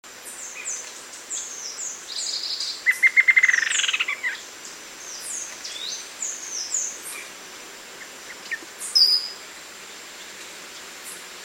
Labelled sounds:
Rufous-bellied Euphonia (Euphonia rufiventris)
- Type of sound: song
- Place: Cristalino Jungle Lodge, MT, Brazil
- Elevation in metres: 260
- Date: 2003-04-05 07:46
- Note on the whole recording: Serra trail - dry woodland on rocky summit